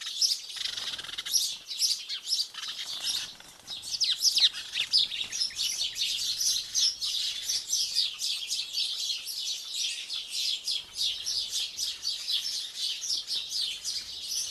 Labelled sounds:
House Sparrow (Passer domesticus)